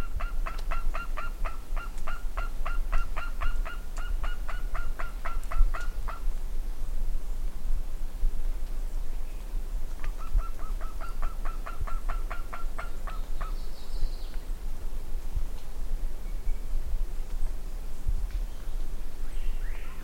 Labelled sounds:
Bearded Guan (Penelope barbata)
- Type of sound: alarm calling